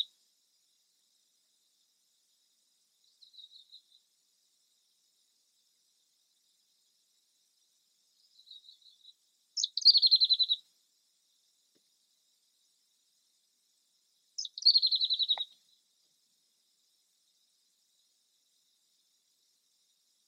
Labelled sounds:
Streaked Scrub Warbler (Scotocerca inquieta)